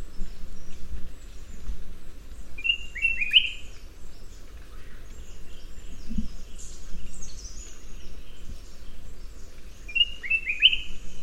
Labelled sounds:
Flame-throated Bulbul (Rubigula gularis)
- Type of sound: call